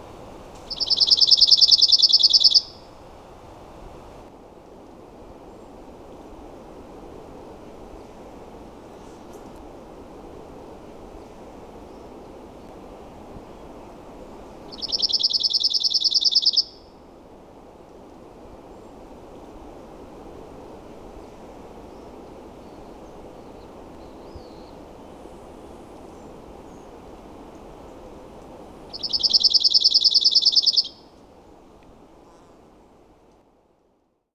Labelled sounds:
Cirl Bunting (Emberiza cirlus)
- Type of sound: song